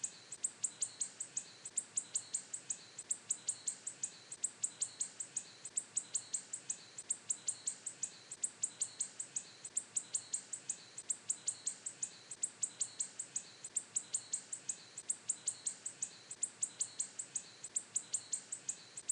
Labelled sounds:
Wood Warbler (Phylloscopus sibilatrix)
- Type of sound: song